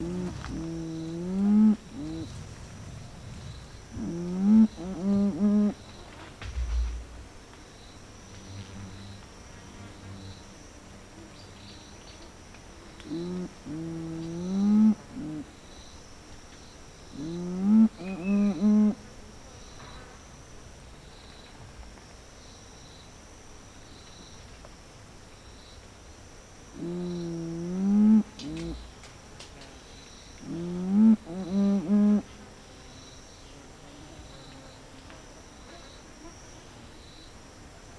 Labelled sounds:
Crestless Curassow (Mitu tomentosum)
- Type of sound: song
- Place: PNN Tuparro, Cumaribo, Vichada, Colombia
- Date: 2007-07-03